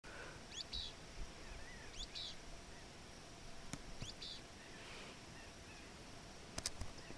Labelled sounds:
Pale-breasted Spinetail (Synallaxis albescens)
- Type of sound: song
- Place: Varre-Sai, Rio de Janeiro, Brazil
- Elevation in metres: 650
- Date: 2016-08-03 14:30